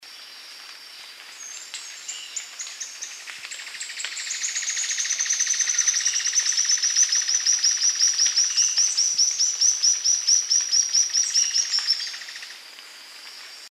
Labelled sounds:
Grey-headed Spinetail (Cranioleuca semicinerea)
- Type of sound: song
- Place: Serra do Quengo, Usina Frei Caneca, Jaqueira, Pernambuco, Brazil
- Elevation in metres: 750
- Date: 2003-10-03 7:04
- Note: DCB 458-7m